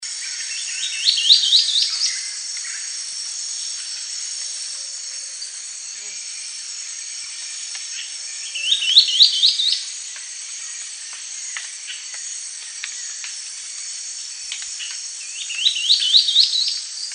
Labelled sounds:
Wedge-billed Woodcreeper (Glyphorynchus spirurus)
- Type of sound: song
- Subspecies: castelnaudii
- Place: Yarina Lodge, Rio Napo, Orellana, Ecuador
- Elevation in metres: 250
- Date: 2002-03-28 16:30